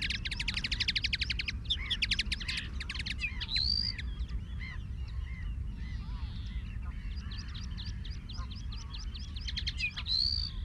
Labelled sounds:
Common Linnet (Linaria cannabina)